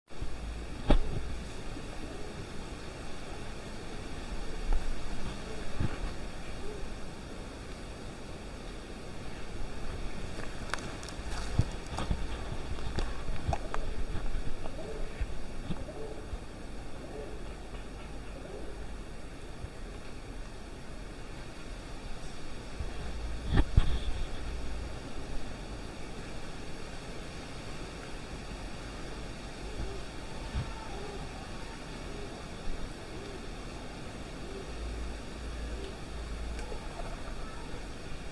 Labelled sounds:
Polynesian Imperial Pigeon (Ducula aurorae)
- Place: Rangiroa, Îles Tuamotu, Îles Tuamotu-Gambier, France
- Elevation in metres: 60
- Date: 2022-03-22 06:53
- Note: Apologies for the rotten quality. Recorded with a cell phone and a tiny portable microphone. Unfortunately my regular recording app no longer worked, so I used the built-in voice recorder app. Therefore file quality would be low even not accounting for lack of proper equipment and skill on the part of the recordist. Note that the location is not exact. It is possible that this recording contains the call of more than 1 individual. This may be the same bird or birds as my other recordings from approximately the same location and time. The bird species was seen in the area at the time, but direct visual contact with the bird(s) being recorded was absent during the period of recording. Closer visualize encounters were had with this species the prior afternoon (but audio wasn't recorded!), so I was familiar with the call/song